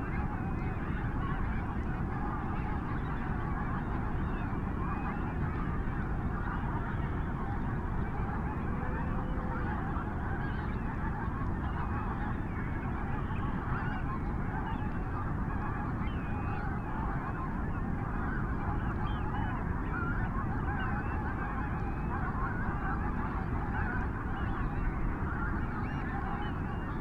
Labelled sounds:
Pink-footed Goose (Anser brachyrhynchus)